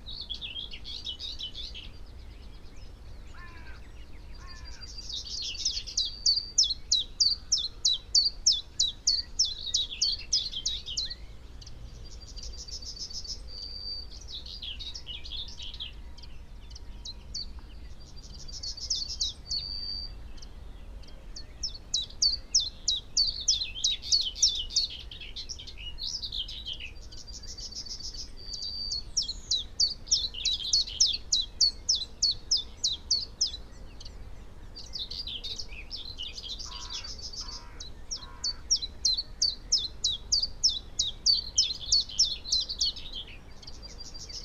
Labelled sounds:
Common Chiffchaff (Phylloscopus collybita)